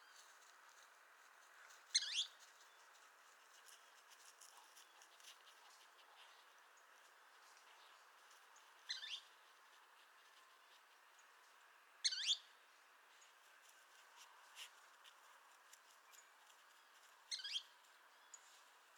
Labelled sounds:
Thick-billed Kingbird (Tyrannus crassirostris)
- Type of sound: call